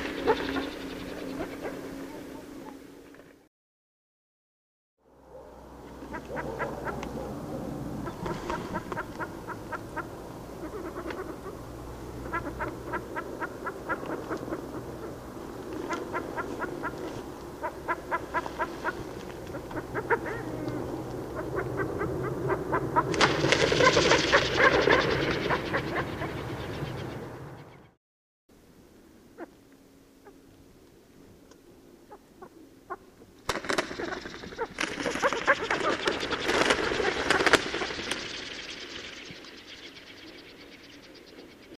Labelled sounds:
Black Grouse (Lyrurus tetrix)